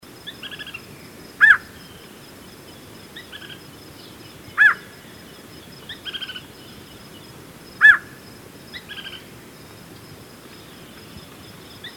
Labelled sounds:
Lined Antshrike (Thamnophilus tenuepunctatus)
- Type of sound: call
- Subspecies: berlepschi
- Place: Zamora-Chinchipe: 3 km E Paquisha, Ecuador
- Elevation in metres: 980
- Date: 1990-09-24